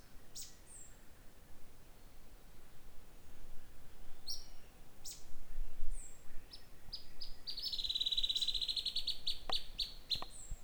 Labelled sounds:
Lesser Woodcreeper (Xiphorhynchus fuscus)